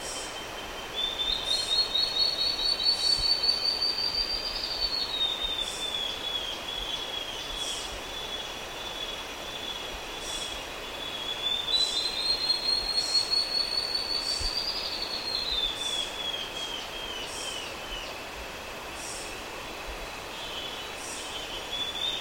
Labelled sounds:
Ocellated Antbird (Phaenostictus mcleannani)
- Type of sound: call, song
- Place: Labú - Revenido Junction - Saslaya NP, Nicaragua
- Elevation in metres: 440
- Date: 2016-03-13 11:00
- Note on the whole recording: More than 1 bird following an army ant's swarm. Recording not modified; noise in the background come from Labu River. Primary forest in Saslaya foothills